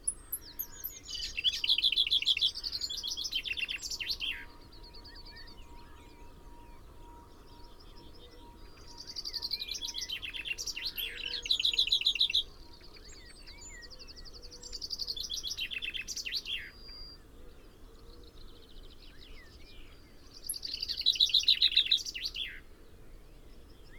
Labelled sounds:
Lesser Whitethroat (Curruca curruca)
- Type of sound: song
- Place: Ryedale District (near Helperthorpe), North Yorkshire, England, United Kingdom
- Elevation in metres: 90
- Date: 2018-05-30 04:34